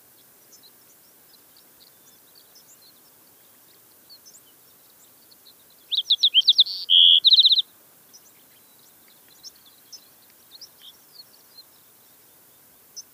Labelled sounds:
White-crowned Sparrow (Zonotrichia leucophrys)